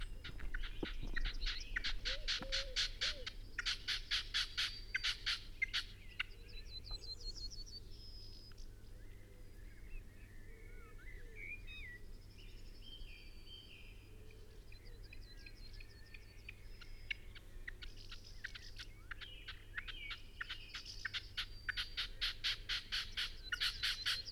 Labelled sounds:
Red-legged Partridge (Alectoris rufa)
- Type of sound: call
- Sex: male
- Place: Ryedale District (near Helperthorpe), North Yorkshire, England, United Kingdom
- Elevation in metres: 80
- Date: 2013-07-03 20:50
- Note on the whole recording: Red-legged partridge calls ... not filtered ... parabolic